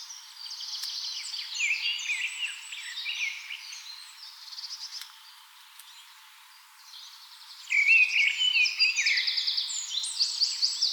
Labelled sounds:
Mistle Thrush (Turdus viscivorus)
- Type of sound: song